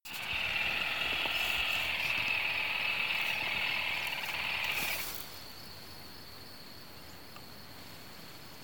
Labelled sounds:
White-throated Crake (Laterallus albigularis)
- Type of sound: call, song
- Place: RNA Arrierito Antioqueño, Anorí, Antioquia, Colombia
- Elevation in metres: 1800
- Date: 2018-03-05 17:20